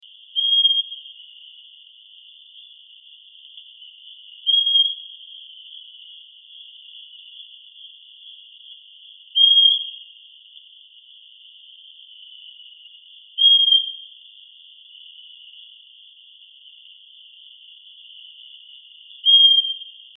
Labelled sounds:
Tawny-faced Gnatwren (Microbates cinereiventris)
- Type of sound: call
- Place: Pipeline Road, Colon, Panama
- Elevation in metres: 100
- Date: 2005-06-02